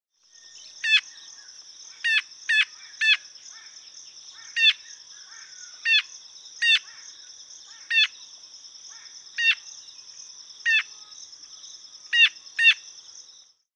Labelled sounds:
Grey-backed Camaroptera (Camaroptera brevicaudata)
- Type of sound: call
- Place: Kilimanjaro Golf and Wildlife Estate, Usa River, Arusha, Tanzania
- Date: 2019-10-28 17:30